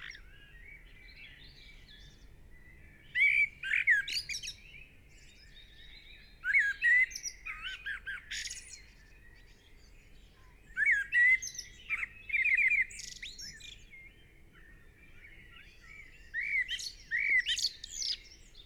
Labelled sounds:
Common Blackbird (Turdus merula)
- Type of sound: song